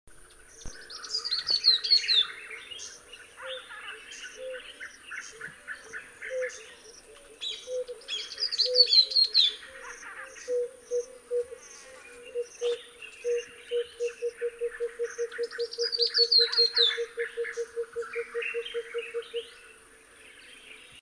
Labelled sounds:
Green Crombec (Sylvietta virens)
- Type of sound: song
- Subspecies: flaviventris
- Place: 2.5km NNE of Odumase Abrafo, Ghana
- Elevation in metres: 190
- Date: 2016-01-15 16:12